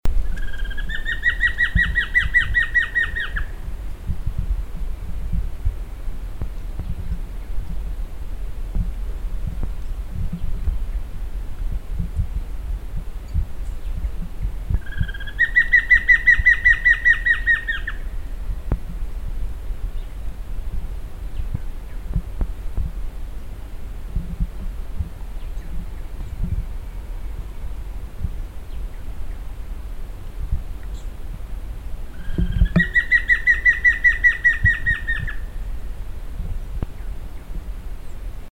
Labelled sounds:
Giant Antshrike (Batara cinerea)
- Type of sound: song
- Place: Serra do Mar State Park. Curucutú, Brazil
- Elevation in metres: 800
- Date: 2010-10-12 08:00